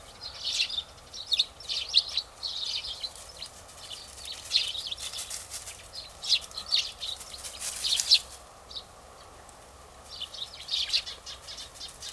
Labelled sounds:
Eurasian Tree Sparrow (Passer montanus)
- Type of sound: call